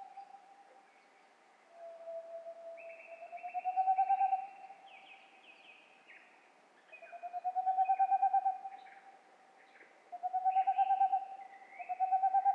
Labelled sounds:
Boreal Owl (Aegolius funereus)
- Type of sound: song